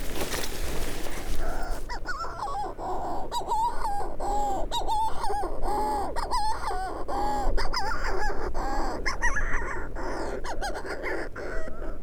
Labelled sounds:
Manx Shearwater (Puffinus puffinus)
- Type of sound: call, song
- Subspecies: puffinus
- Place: Skokholm Island, Pembrokeshire, Wales, United Kingdom
- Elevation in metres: 30
- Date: 2016-05-22 23:44
- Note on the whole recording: Manx shearwater song/ call ..? not filtered ... parabolic ... background noise ... bird calling from burrow